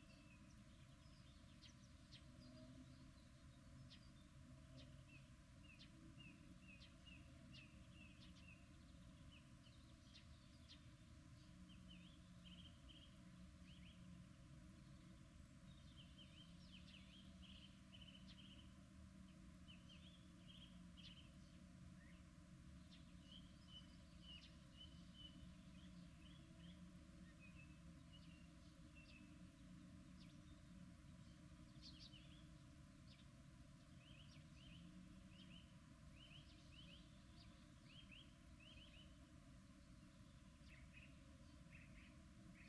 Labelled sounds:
Song Thrush (Turdus philomelos)
- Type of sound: song
- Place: diedorf, kursana..domizil..'haus vinzenz'/schwaben, bayern, Germany
- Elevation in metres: 500
- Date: 2023-03-18